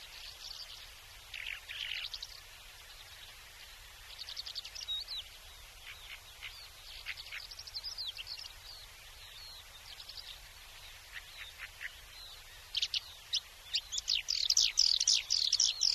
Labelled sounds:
Mediterranean Short-toed Lark (Alaudala rufescens)
- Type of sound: song